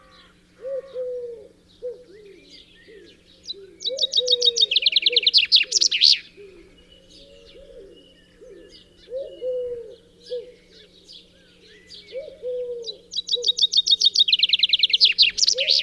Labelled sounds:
Common Chaffinch (Fringilla coelebs)
- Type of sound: song